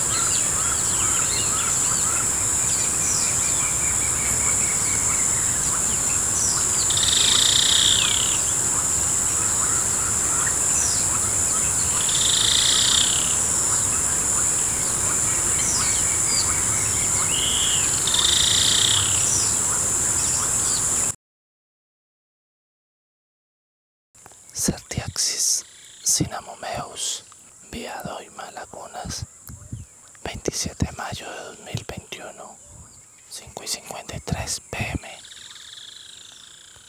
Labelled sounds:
Yellow-chinned Spinetail (Certhiaxis cinnamomeus)
- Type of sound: call